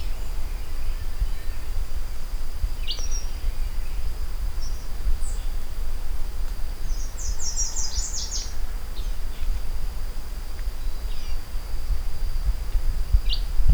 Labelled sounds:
Choco Tyrannulet (Zimmerius albigularis)
- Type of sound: call
- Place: Distrito Metropolitano de Quito, Pichincha, Parroquia Nanegalito, Nueva Granada, Hacienda Los Yumbos, Ecuador
- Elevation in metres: 1600
- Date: 2024-03-30 07:36